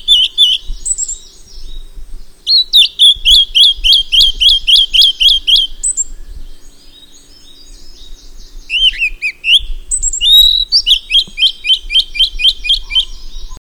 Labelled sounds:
Zappey's Flycatcher (Cyanoptila cumatilis)
- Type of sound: song